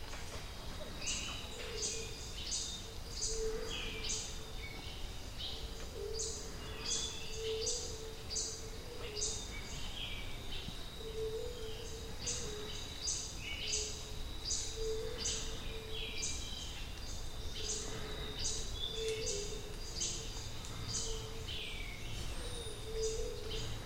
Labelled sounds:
Lined Quail-Dove (Zentrygon linearis)
- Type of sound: song